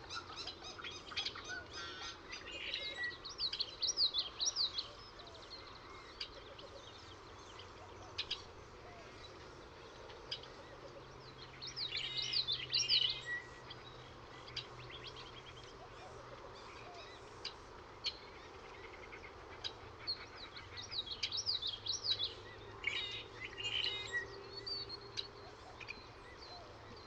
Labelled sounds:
Least Bittern (Ixobrychus exilis)
- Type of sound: song